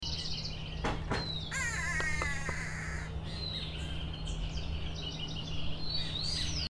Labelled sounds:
Harris's Hawk (Parabuteo unicinctus)
- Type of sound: alarm call
- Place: Barrio Los Cardos, Exaltacion de La Cruz, Prov. Buenos Aires, Argentina
- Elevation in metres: 24
- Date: 2010-10-16 06:20
- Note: Perched bird. One in silence with material for the nest